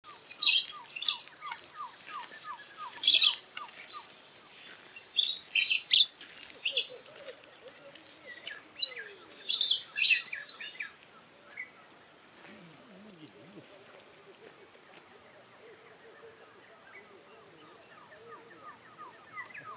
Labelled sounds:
Orange-fronted Yellow Finch (Sicalis columbiana)
- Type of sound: song
- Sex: male
- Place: Britânia, Goiás, Brazil
- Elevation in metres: 280
- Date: 2018-05-19 7:58